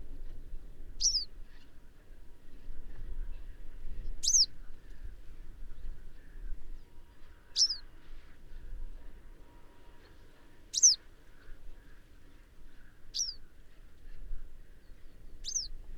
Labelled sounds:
Western Yellow Wagtail (Motacilla flava)